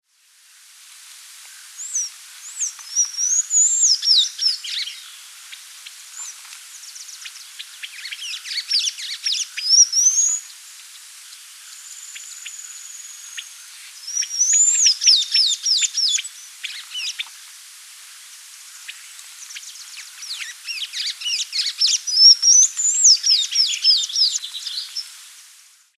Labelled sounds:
Sayaca Tanager (Thraupis sayaca)
- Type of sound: song
- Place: Acambuco, Tartagal, Salta, Argentina
- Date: 2005-03-10